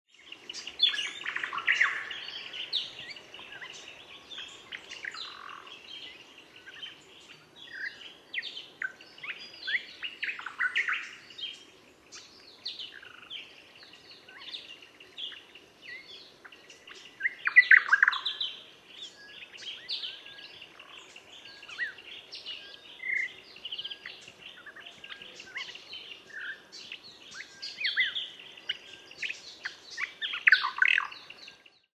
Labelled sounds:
Eastern Nicator (Nicator gularis)
- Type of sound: song
- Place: St Lucia area, Kwazulu-Natal, South Africa
- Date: 2014-11-02 08:00